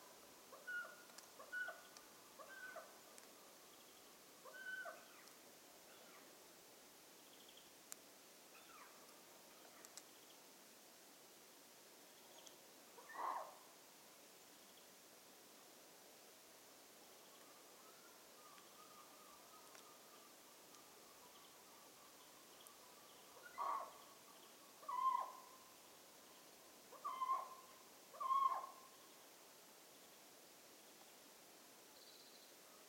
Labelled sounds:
Northern Goshawk (Accipiter gentilis)
- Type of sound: call